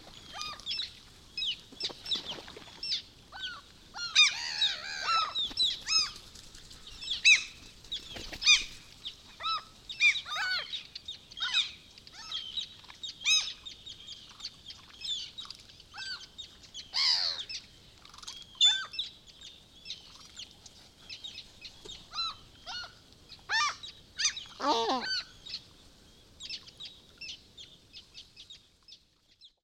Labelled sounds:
Great Black-backed Gull (Larus marinus)
- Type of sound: call